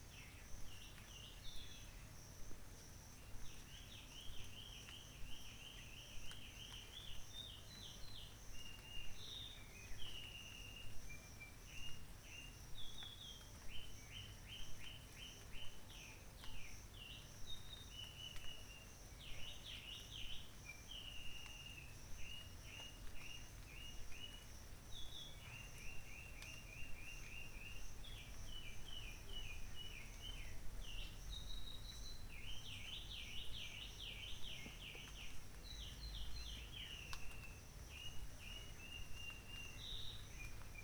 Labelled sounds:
Bearded Scrub Robin (Cercotrichas quadrivirgata)
- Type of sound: song